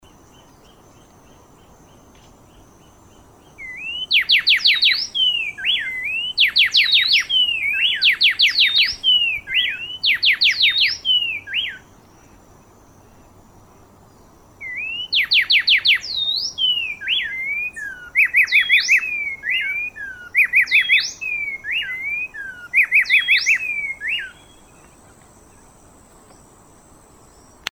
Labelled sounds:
Coraya Wren (Pheugopedius coraya)
- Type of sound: song
- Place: Finca El Danubio, Morelia (Caquetá), Colombia
- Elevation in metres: 400
- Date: 2020-10-17 09:30